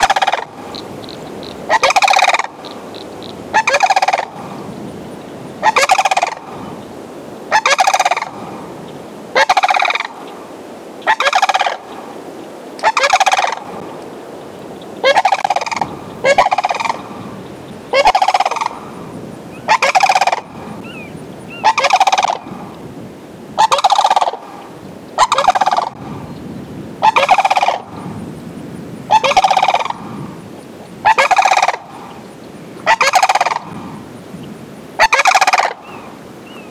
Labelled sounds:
Sandhill Crane (Antigone canadensis)
- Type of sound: alarm call
- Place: Kissimmee Prairie Preserve, Okeechobee, Florida, United States
- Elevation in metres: 20
- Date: 2018-04-26 10:30
- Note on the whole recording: 2 birds standing in a shallow marsh calling when the trail brought me close to their location